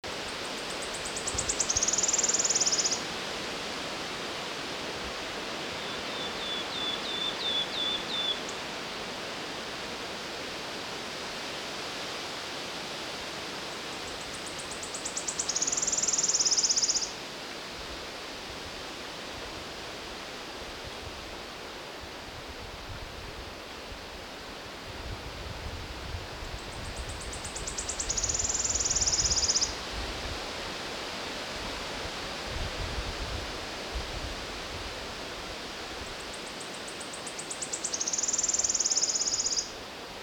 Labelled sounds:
Wood Warbler (Phylloscopus sibilatrix)
- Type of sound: song
- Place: Strängnäs Municipality, Södermanlands län, Sweden
- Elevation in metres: 20
- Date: 2020-06-13 11:52